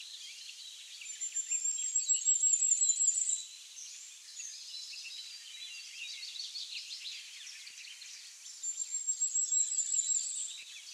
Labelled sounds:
Common Firecrest (Regulus ignicapilla)
- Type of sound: song
- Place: Tingsryd Municipality, Kronoberg County, Sweden
- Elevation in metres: 170
- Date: 2023-05-23 07:00